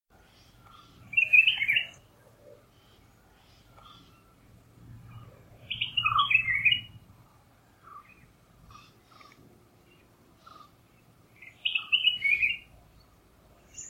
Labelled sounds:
Flame-throated Bulbul (Rubigula gularis)
- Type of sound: call
- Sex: male
- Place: Manipal, India
- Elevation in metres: 100
- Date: 2015-01-08 09:00